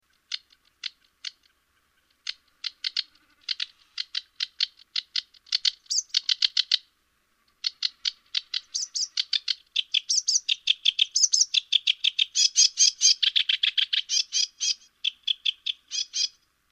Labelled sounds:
Sedge Warbler (Acrocephalus schoenobaenus)
- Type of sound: song
- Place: Kråks skjutfält, Karlsborg, Västergötland, Sweden
- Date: 2007-06-08